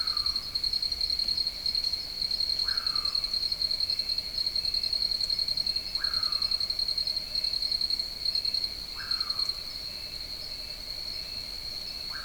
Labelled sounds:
Ocellated Poorwill (Nyctiphrynus ocellatus)
- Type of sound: song